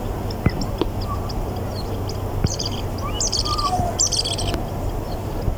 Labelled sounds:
Pied Kingfisher (Ceryle rudis)
- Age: adult
- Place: Bank of River Benue (near Jimeta), Adamawa, Nigeria
- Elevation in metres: 150
- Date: 2022-01-14 17:00
- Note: Three individuals in a chase close to the water edge by the reeds